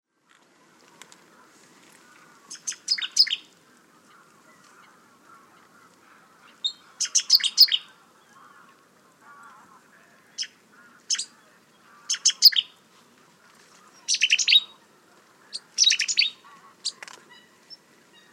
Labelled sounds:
Cetti's Warbler (Cettia cetti)
- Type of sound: song
- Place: Werkendam, Land van Altena, Noord-Brabant, Netherlands
- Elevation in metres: 0
- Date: 2019-12-29 11:30
- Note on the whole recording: Deze Cetti's zong door, i.p.v. om de paar minuten een harde strofe